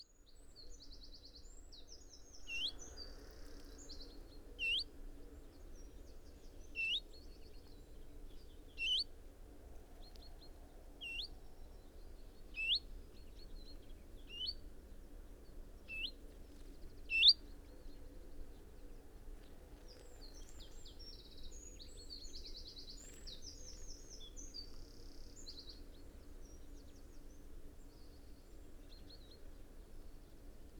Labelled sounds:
Willow Warbler (Phylloscopus trochilus)
- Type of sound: call
- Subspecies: trochilus
- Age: adult
- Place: Ryedale District, (near Helperthorpe), North Yorkshire, England, United Kingdom
- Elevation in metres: 80
- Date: 2020-07-29 05:54